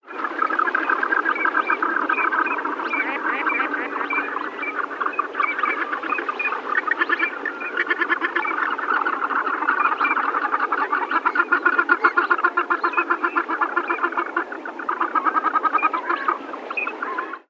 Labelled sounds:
Andean Goose (Chloephaga melanoptera)
- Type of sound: call
- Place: Conococha lake, Ancash, Peru
- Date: 2008-07-27 06:30
- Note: ID certainty 70%. (Archiv. tape 532 side A track 162 seq. A)